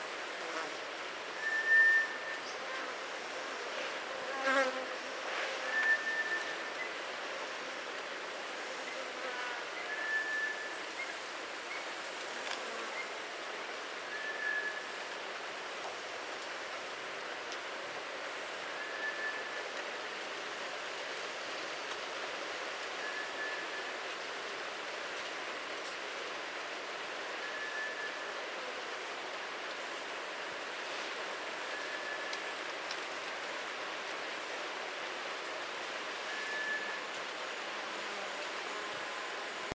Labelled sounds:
Cinereous Tinamou (Crypturellus cinereus)
- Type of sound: song